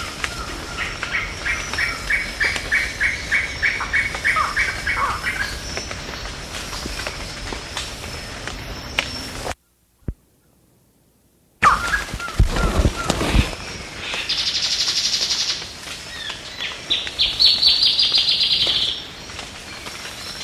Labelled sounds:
Manu Antbird (Cercomacra manu)
- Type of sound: song